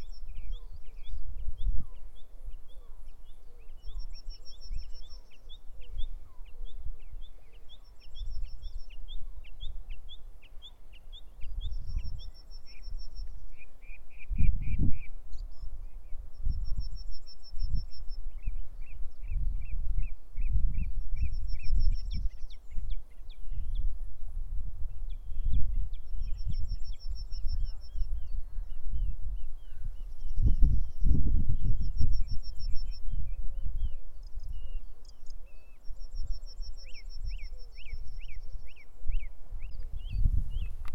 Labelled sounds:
Yellowhammer (Emberiza citrinella)
- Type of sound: song